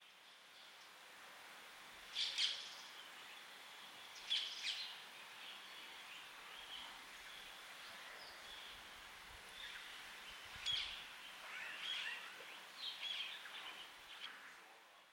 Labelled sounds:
Rose-ringed Parakeet (Psittacula krameri)
- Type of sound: flight call
- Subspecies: krameri
- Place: Bamako rive droite, Mali
- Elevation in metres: 320
- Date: 2014-11-12 06:30